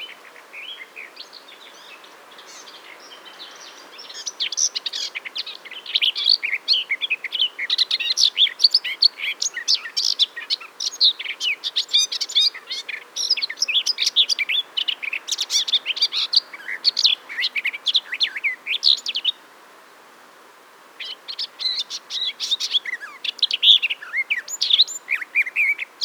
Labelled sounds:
Garden Warbler (Sylvia borin)
- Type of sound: song